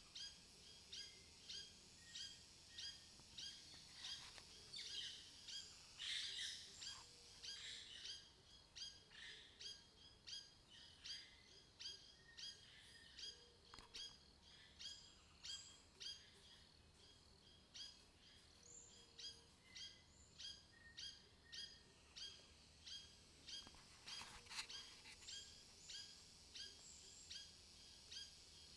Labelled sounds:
Green Hermit (Phaethornis guy)
- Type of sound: call